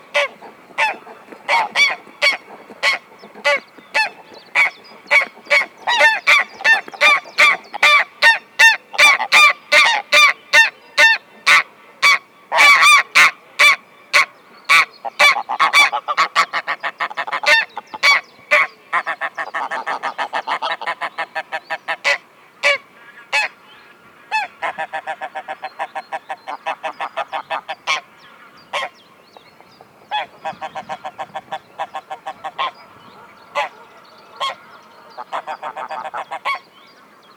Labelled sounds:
Greylag Goose (Anser anser)
- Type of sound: call
- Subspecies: anser
- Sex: female, male
- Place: Hüttensee, Celle (near Winsen (Aller)), Niedersachsen, Germany
- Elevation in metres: 40
- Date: 2019-03-22 07:30
- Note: calls of a pair on land